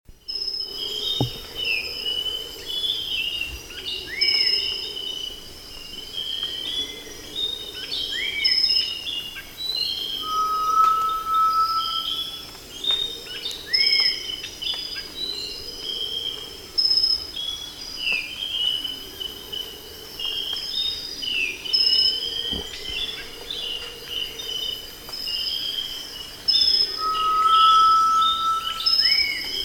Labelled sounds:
Epaulet Oriole (Icterus cayanensis)